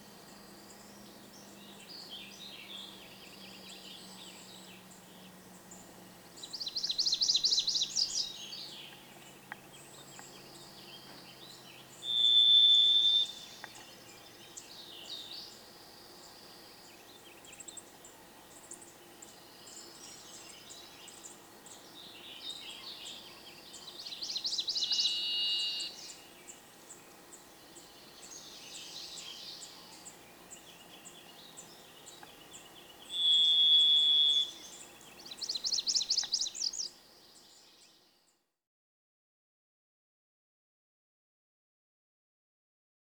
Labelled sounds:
Varied Thrush (Ixoreus naevius)
- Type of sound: song